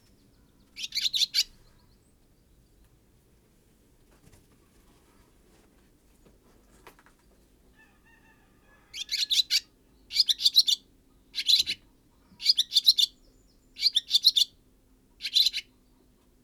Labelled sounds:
Barn Swallow (Hirundo rustica)
- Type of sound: song